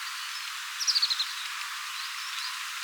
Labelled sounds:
Azure Tit (Cyanistes cyanus)
- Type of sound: call
- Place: Selengisk, 4.5km west at River bend along road M55, towards Ulan-Ude, Russian Federation
- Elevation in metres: 470
- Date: 2018-06-03 07:06